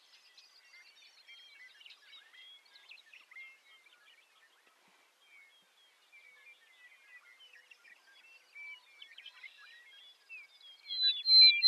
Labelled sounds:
Vesper Sparrow (Pooecetes gramineus)
- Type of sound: song